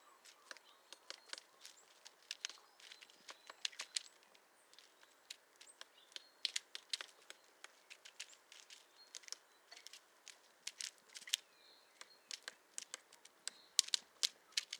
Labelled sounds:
Great Spotted Woodpecker (Dendrocopos major)
- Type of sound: pecking